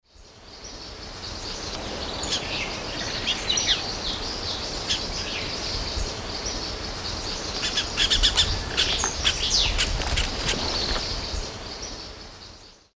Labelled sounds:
Saffron Siskin (Spinus siemiradzkii)
- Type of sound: flight call
- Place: Loja: N of El Empalme, Ecuador
- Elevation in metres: 1150